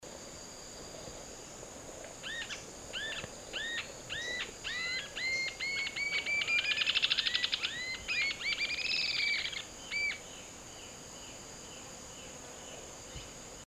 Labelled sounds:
White-chinned Jacamar (Galbula tombacea)
- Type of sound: song
- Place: Caño Lagunilla - Morelia, Caquetá, Colombia
- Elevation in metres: 240
- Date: 2021-12-12 15:30